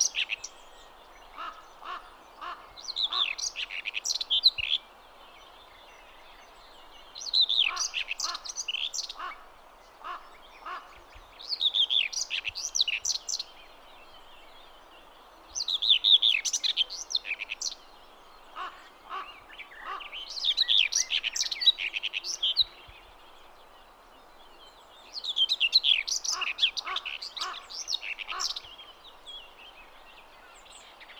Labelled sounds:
Common Whitethroat (Curruca communis)
- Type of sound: song